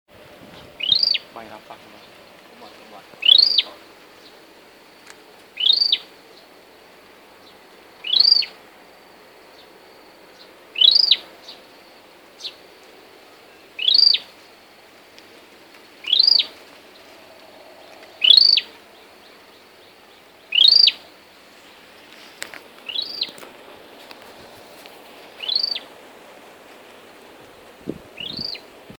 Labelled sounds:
Cambodian Tailorbird (Orthotomus chaktomuk)
- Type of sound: alarm call
- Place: Phnom Penh, Russei Keo, Kandal, Cambodia
- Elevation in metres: 14
- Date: 2013-08-06 09:00
- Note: Cambodian Tailorbird is very sensitive with this call. All the time when playing this call it come to mob close to the player and also respond with the same call